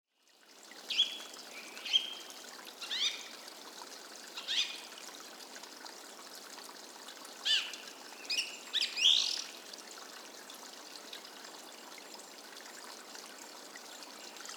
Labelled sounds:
Song Thrush (Turdus philomelos)
- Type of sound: song
- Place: Sainte-Colombe-sur-Guette, Aude, Occitanie, France
- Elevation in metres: 1200
- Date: 2022-02-27 10:50